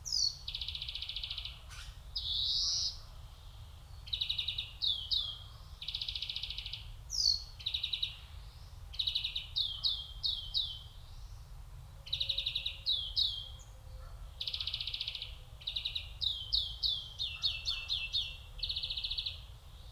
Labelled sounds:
European Greenfinch (Chloris chloris)
- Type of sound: song